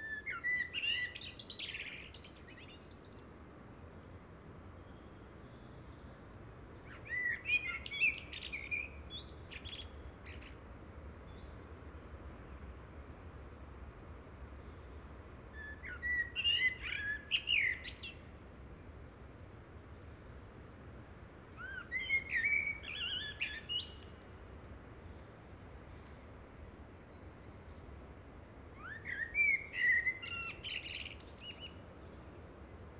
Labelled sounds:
Common Blackbird (Turdus merula)
- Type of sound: song